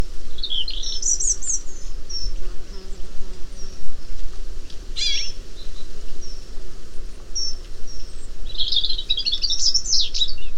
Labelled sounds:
Common Rosefinch (Carpodacus erythrinus)
- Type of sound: call
- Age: juvenile
- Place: Inishbofin, Galway, Ireland
- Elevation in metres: 10
- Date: 2022-10-10 15:30
- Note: Deliberate recording